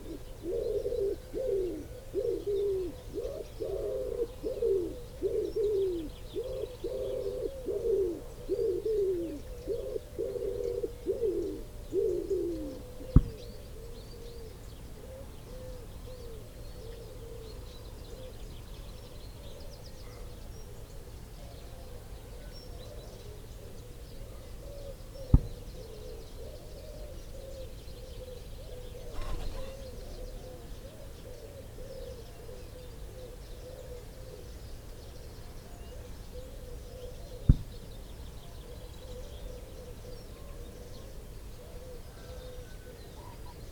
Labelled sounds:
Common Wood Pigeon (Columba palumbus)